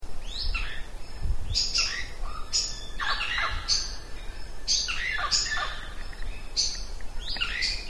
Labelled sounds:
Blue-crowned Manakin (Lepidothrix coronata)
- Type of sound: call
- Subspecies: regalis
- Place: Old rd Cochabamba - V. Tunari, Camp 5; Carrasco NP, Cochabamba, Bolivia
- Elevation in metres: 700
- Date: 1996-09-10 9:25
- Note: The loud 'tink' calls are unidentified